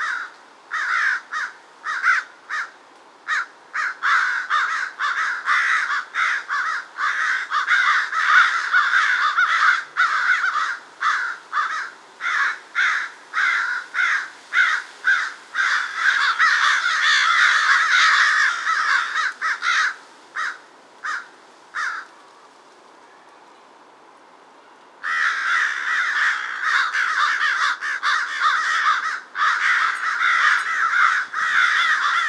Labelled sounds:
American Crow (Corvus brachyrhynchos)
- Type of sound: call